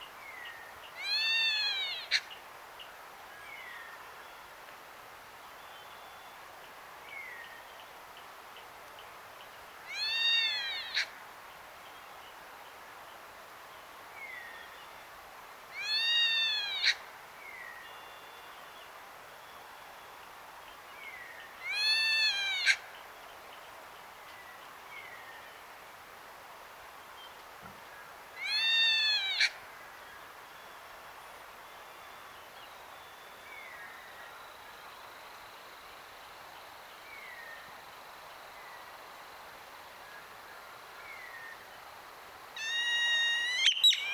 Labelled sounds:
Strong-billed Woodcreeper (Xiphocolaptes promeropirhynchus)